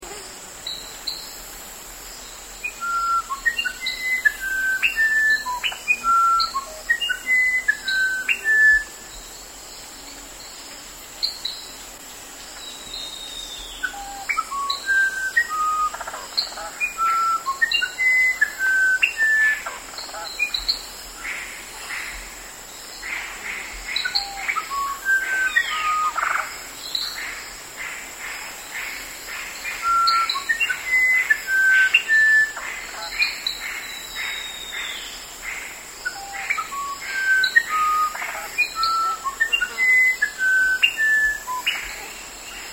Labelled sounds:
Musician Wren (Cyphorhinus arada)
- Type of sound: song
- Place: Sajta, Cochabamba, Bolivia
- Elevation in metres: 250
- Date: 1994-11-30 11:00